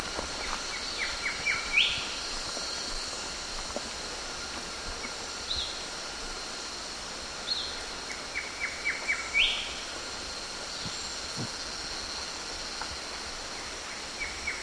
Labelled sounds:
Sulphur-vented Whistler (Pachycephala sulfuriventer)
- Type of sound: song
- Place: Lore Lindu National Park, Sulawesi, Indonesia
- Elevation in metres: 1900
- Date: 2013-09-28 10:30